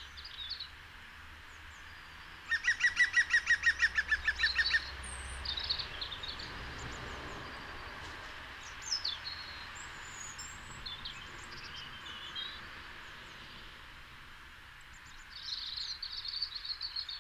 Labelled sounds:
European Green Woodpecker (Picus viridis)
- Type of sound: song